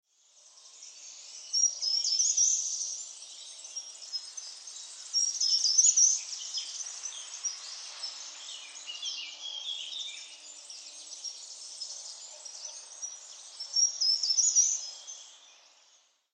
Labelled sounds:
Short-toed Treecreeper (Certhia brachydactyla)
- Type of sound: song
- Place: As Raposeiras, San Cristobo de Lema, Carballo, Galicia, Spain
- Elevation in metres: 20
- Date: 2022-05-16 09:00